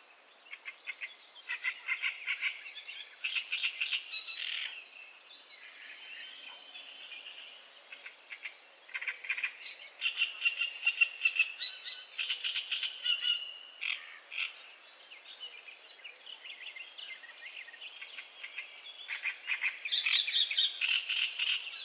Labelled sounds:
Great Reed Warbler (Acrocephalus arundinaceus)